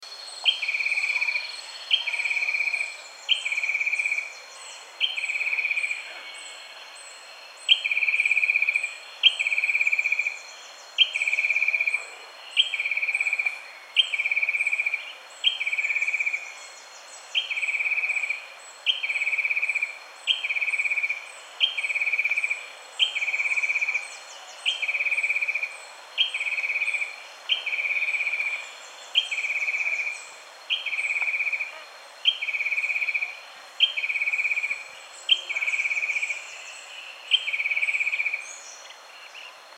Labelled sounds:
Grey-backed Tailorbird (Orthotomus derbianus)
- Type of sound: song
- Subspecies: derbianus
- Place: Luzon; Laguna Province; Mt. Makiling Forest Reserve, Philippines
- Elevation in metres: 500
- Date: 2010-04-09
- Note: Same bird or one of same pair as XC269974, XC269975